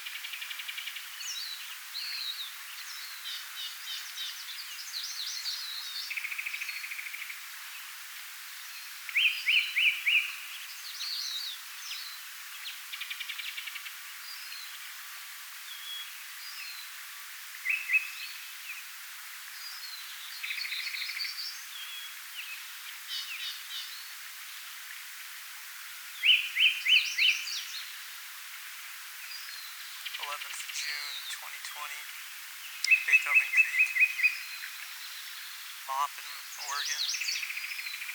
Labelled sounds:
Yellow-breasted Chat (Icteria virens)
- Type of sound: song